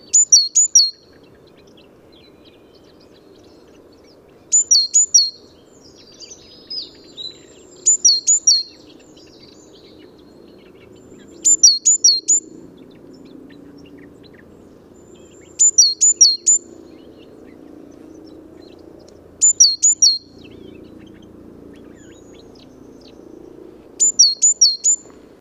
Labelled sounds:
Great Tit (Parus major)
- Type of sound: song